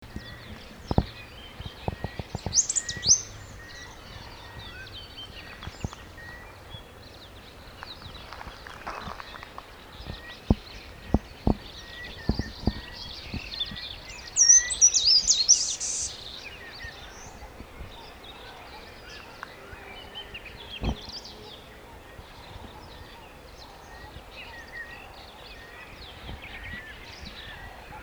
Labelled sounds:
Fairy Flycatcher (Stenostira scita)
- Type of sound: call
- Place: Brabant, Bainsvlei gravel rd, Bloemfontein, Free State, South Africa
- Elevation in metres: 1400
- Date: 2021-10-31 08:30